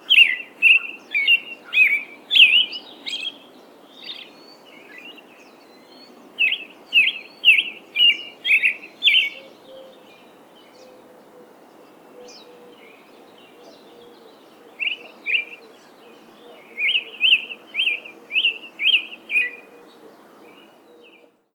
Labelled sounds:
American Robin (Turdus migratorius)
- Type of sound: song